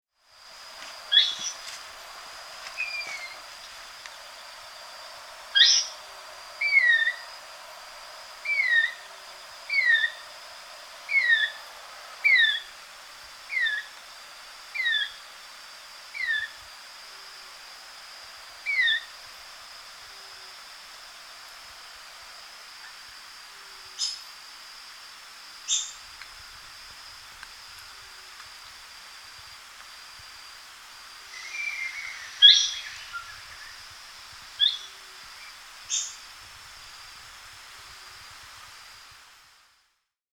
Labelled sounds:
Magdalena Tapaculo (Scytalopus rodriguezi)
- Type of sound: call
- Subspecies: yariguiorum
- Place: RNA Reinita Cielo Azul, San Vicente de Chucurí, Santander, Colombia, 1900m, N
- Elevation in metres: 1900
- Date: 2011-01-31 10:00